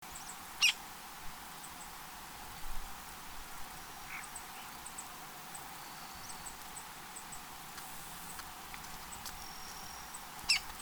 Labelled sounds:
Campo Flicker (Colaptes campestris)
- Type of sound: call
- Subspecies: campestris
- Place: Montanha, Espírito Santo, Brazil
- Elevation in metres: 190
- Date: 2018-02-28 16:00
- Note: FCF2377 - Fonoteca Casa da Floresta